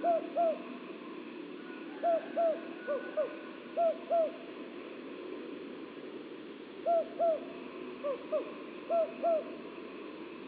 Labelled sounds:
Timor Boobook (Ninox fusca)
- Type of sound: song